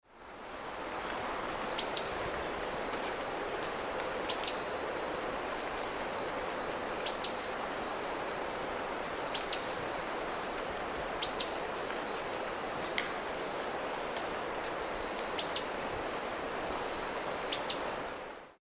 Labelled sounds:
Rufous-breasted Flycatcher (Leptopogon rufipectus)
- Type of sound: call
- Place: Napo: 'Cabañas San Isidro', 1-2 km SW Cosanga, Ecuador
- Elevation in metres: 2100